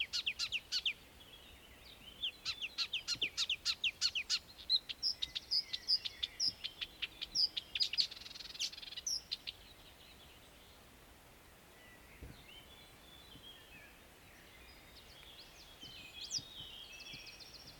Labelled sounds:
Marsh Warbler (Acrocephalus palustris)
- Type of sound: song